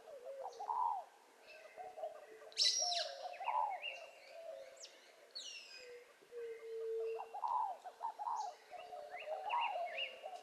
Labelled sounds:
Inca Dove (Columbina inca)